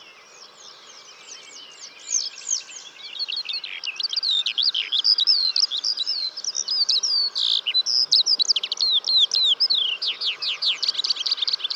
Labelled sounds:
Eurasian Skylark (Alauda arvensis)
- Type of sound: song